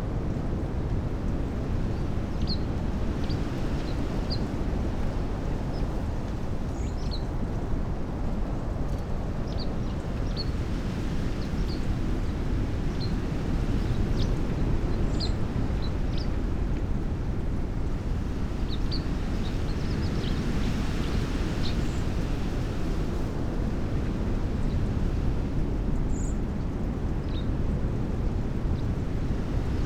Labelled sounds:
Eurasian Tree Sparrow (Passer montanus)